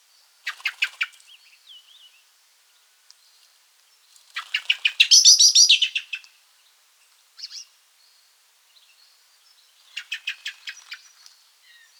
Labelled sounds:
Common Blackbird (Turdus merula)
- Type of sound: "tchek-chek", "tiouk", alarm call, call
- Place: Parque Nacional de Monfragüe (near Torrejón el Rubio), Cáceres, Extremadura, Spain
- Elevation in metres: 260
- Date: 2018-07-01 07:00